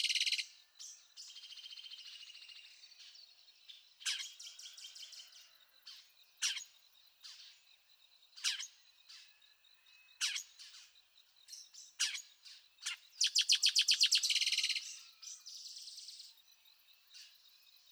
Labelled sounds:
White-throated Towhee (Melozone albicollis)
- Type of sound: dawn song